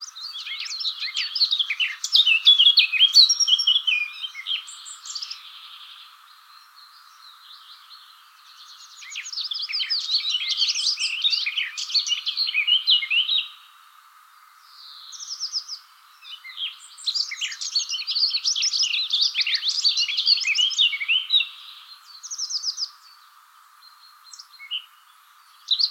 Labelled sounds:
Eurasian Blackcap (Sylvia atricapilla)
- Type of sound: song
- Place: Siebentischwald, Augsburg, Bavarian Swabia, Bavaria, Germany
- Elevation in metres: 500
- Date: 2011-04-22